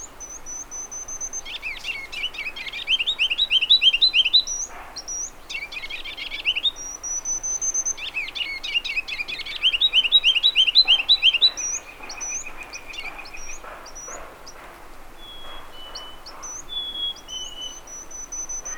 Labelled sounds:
Ruby-crowned Kinglet (Corthylio calendula)
- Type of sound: song